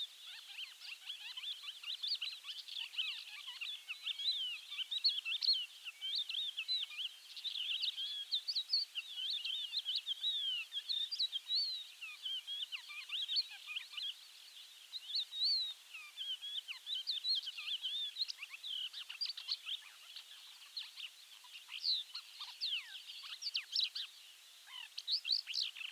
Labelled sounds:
Thekla's Lark (Galerida theklae)